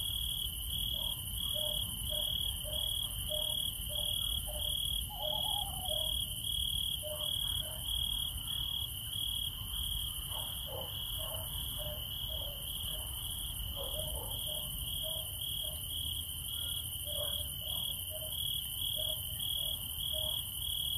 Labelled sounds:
Tawny Owl (Strix aluco)
- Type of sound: song